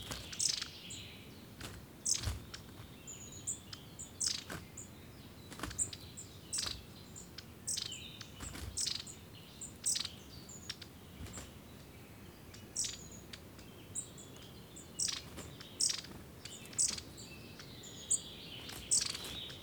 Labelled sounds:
Long-tailed Tit (Aegithalos caudatus)